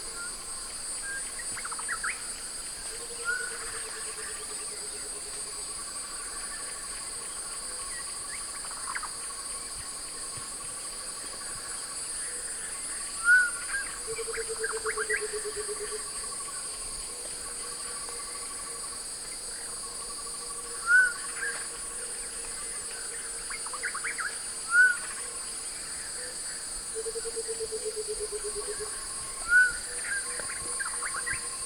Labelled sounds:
Forest Batis (Batis mixta)
- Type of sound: song
- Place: Unguja Ukuu (western part of Jozani NP_rarely visited_includes birds from just outside the forest), Tanzania
- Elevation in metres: 35
- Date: 2021-02-02 06:46